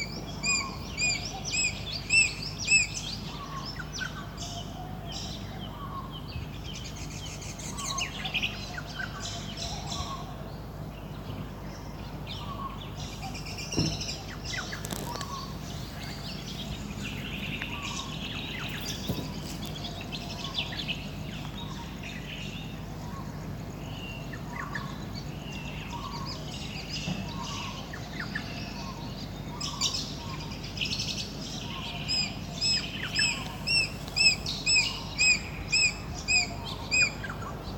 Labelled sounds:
Grey Goshawk (Accipiter novaehollandiae)
- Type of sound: begging call